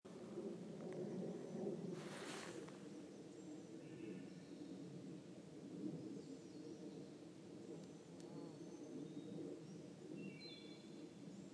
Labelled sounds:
Wood Thrush (Hylocichla mustelina)
- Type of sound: song
- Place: Whiton Crossing Road, Newark (near Berlin), Worcester County, Maryland, United States
- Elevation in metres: 2
- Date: 2015-04-07 08:03
- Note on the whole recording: Recorded with an iPhone 6 with Audio Memos app for eBird verification; no filtering or editing. Habitat is a cypress swamp with mixed deciduous and some pine trees bordering the Pokomoke River. The bird was singing from mid-level (15') in a tree fairly far back from the road, and it stayed there for the duration of the recording. The weather was cloudy with light rain. April 7 is early for this species in this area